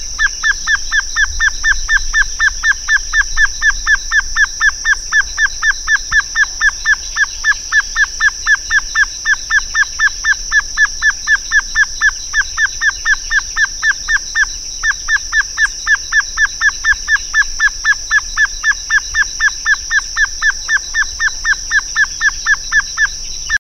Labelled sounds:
Madagascar Flufftail (Sarothrura insularis)
- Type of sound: song